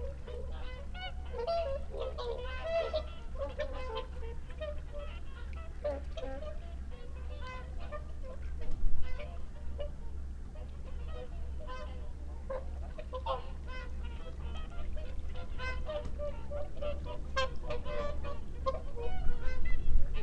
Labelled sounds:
Whooper Swan (Cygnus cygnus)